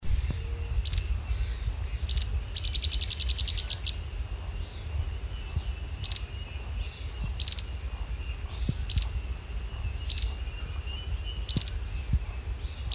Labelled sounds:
White-throated Tyrannulet (Mecocerculus leucophrys)
- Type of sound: dawn song
- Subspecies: montensis
- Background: Cranioleuca hellmayri (song), Synallaxis fuscorufa (call), Turdus fuscater (call), Aulacorhynchus prasinus (song)
- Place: Magdalena: San Lorenzo ridge, Sierra Nevada de Santa Marta, Colombia
- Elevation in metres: 2580
- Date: 2007-02-06 06:02
- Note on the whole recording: Humid forest. Krabbe (2008) cut 2. Tape reference: A 198-222